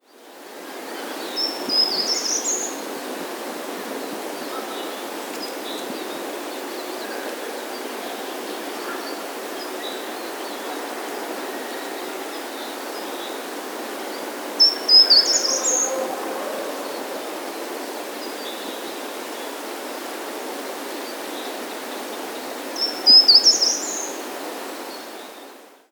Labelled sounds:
Short-toed Treecreeper (Certhia brachydactyla)
- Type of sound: song
- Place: Gmina Kobiór, pszczyński, śląskie, Poland
- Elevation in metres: 260
- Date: 2019-02-17 12:30
- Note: Mixed forest. High pass filter 270 Hz. ZOOM H1